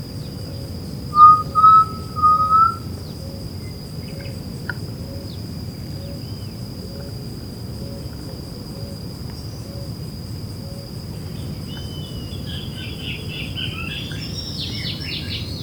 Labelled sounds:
Undulated Tinamou (Crypturellus undulatus)
- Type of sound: song
- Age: adult
- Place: Setor Samambaia, mata seca, perto da UFG-Agronomia, Goiânia-Goiás, Brazil
- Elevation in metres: 750
- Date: 2021-01-25 7:21